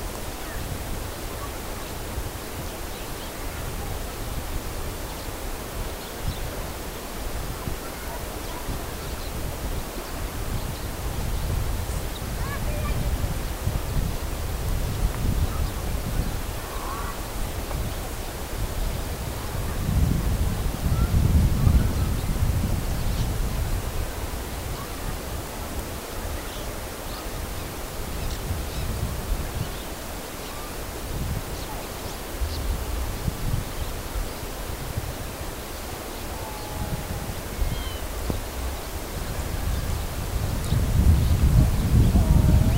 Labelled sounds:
Dusky Crag Martin (Ptyonoprogne concolor)